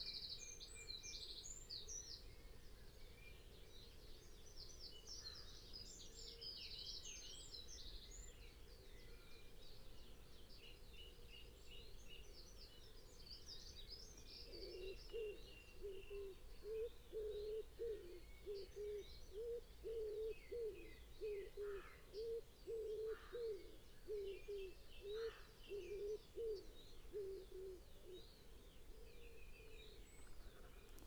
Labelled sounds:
Willow Warbler (Phylloscopus trochilus)
- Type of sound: song